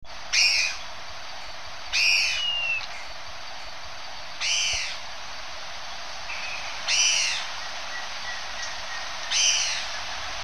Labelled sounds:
Tufted Antshrike (Mackenziaena severa)
- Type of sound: call
- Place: Fazenda Colorado, Londrina - PR, Brazil
- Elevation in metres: 600
- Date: 2010-05-14 9:54